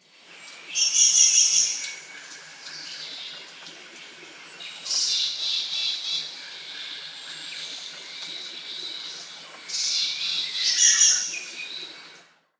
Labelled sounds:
White-bellied Erpornis (Erpornis zantholeuca)
- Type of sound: call
- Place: Kaeng Krachan National Park, Ban Krang, KM 15-18, Phetchaburi, Thailand
- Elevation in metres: 320
- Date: 2016-04-23 08:30